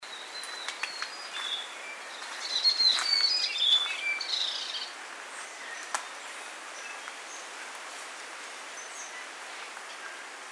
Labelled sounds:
Pipipi (Mohoua novaeseelandiae)
- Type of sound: song
- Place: Ulva Island, New Zealand
- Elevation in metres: 50
- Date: 2014-11-23 16:00
- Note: Natural song from a pair of unseen birds near ground of native forest